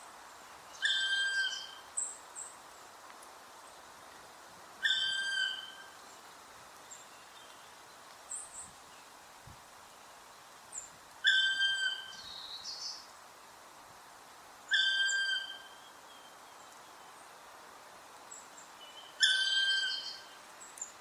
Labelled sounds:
Black Woodpecker (Dryocopus martius)
- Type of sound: call
- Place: Heiligenberganlage, Heidelberg, Germany
- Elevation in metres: 400
- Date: 2023-05-02 11:51